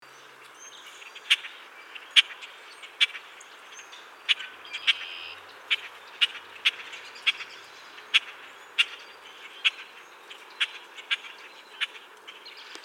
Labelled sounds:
Common Grackle (Quiscalus quiscula)
- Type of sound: call
- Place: Sioux Center, Sioux, Iowa, United States
- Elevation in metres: 440
- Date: 2013-04-19 20:10
- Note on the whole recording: Calling from the interior of a small spruce tree. Appeared to be trying to chase several juncos from the tree. Recorded with homemade parabolic reflector and Olympus LS-10S. Filtered background noise below 1kHz